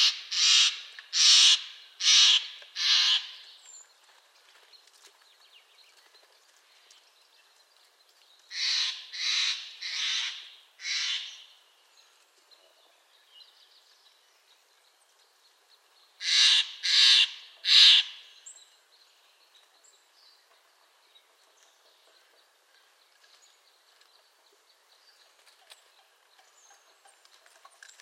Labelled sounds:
Steller's Jay (Cyanocitta stelleri)
- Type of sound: call